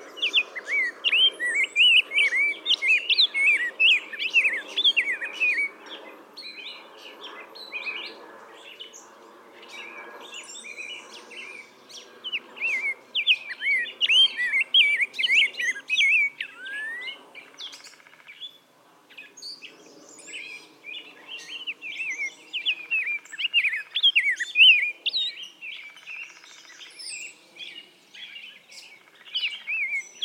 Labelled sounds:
Rose-breasted Grosbeak (Pheucticus ludovicianus)
- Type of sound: song